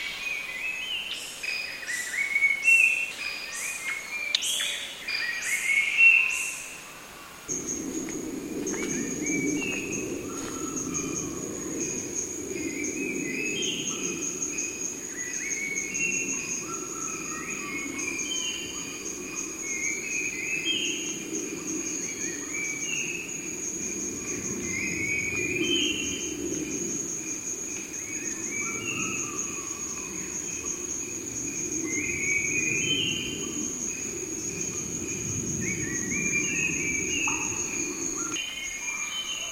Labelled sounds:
Sulawesi Babbler (Pellorneum celebense)
- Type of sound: song
- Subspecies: celebense
- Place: Tangkoko Nature Reserve, Sulawesi, Indonesia
- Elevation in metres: 10
- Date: 2013-09-20 06:30